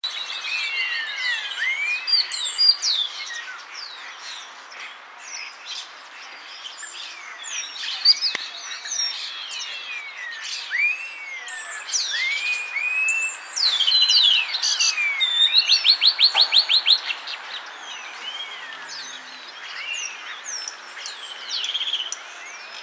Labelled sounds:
Spotless Starling (Sturnus unicolor)
- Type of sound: song
- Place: Faro, City, Portugal
- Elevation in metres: 10
- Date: 2021-11-02 17:29
- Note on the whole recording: Jardim da Alameda Joao de Deus